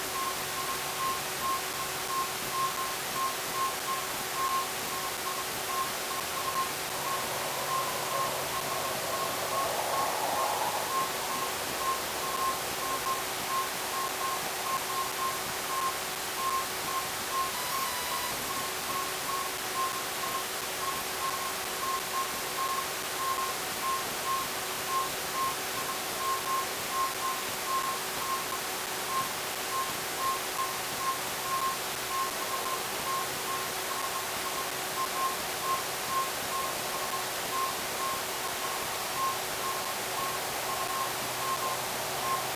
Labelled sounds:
Northern Saw-whet Owl (Aegolius acadicus)
- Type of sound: duet